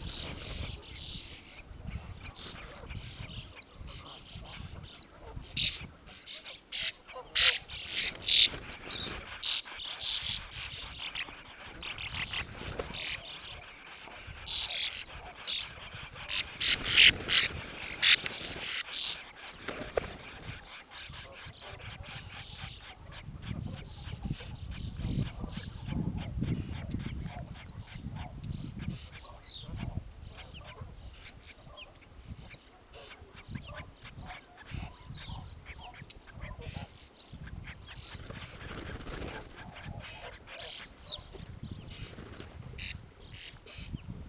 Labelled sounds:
Sand Martin (Riparia riparia)
- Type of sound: flight call